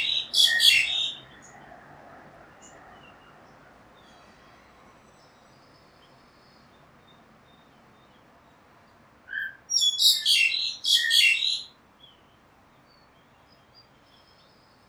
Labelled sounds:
Black-collared Starling (Gracupica nigricollis)
- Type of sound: song